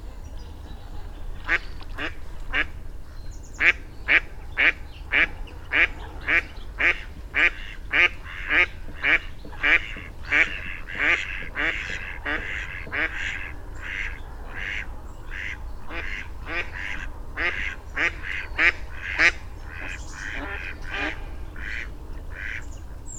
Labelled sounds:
Mallard (Anas platyrhynchos)
- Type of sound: call